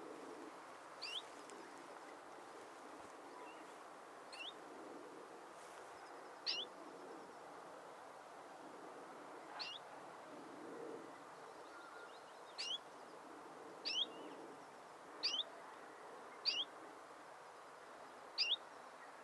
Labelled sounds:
Common Chiffchaff (Phylloscopus collybita)
- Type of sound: call